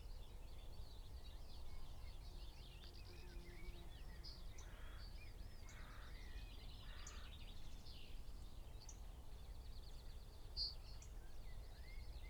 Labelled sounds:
Willow Warbler (Phylloscopus trochilus)
- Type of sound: song